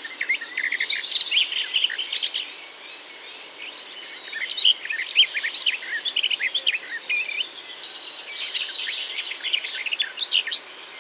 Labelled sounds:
Garden Warbler (Sylvia borin)
- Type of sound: song